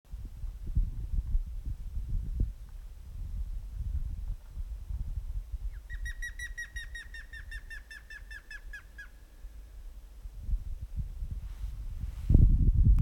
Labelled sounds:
Grey-headed Woodpecker (Picus canus)
- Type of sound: call
- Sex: female
- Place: Skyttorp-Knypplan area, Uppland, Sweden
- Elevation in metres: 70
- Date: 2021-03-01 07:00